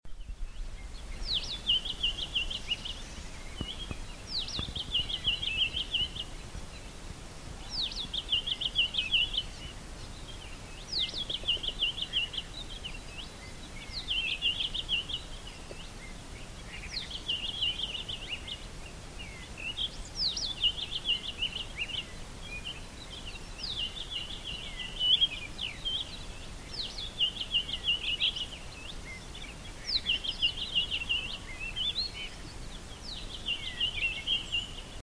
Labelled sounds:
White-browed Scrub Robin (Cercotrichas leucophrys)
- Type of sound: song
- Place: Graaff-Reinet, Western District, Eastern Cape, South Africa
- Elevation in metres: 950
- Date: 2015-11-02 17:00